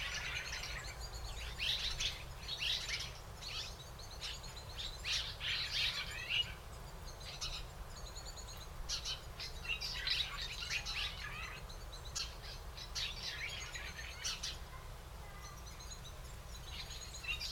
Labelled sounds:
Red-rumped Swallow (Cecropis daurica)